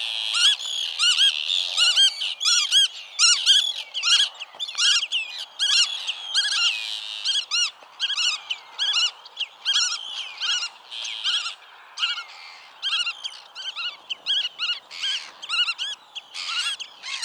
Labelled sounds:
Arctic Tern (Sterna paradisaea)